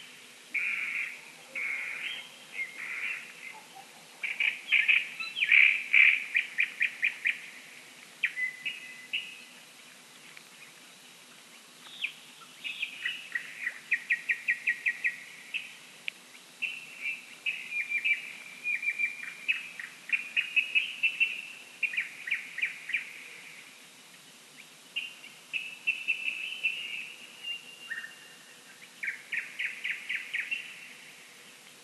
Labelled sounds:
Water Rail (Rallus aquaticus)
- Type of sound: song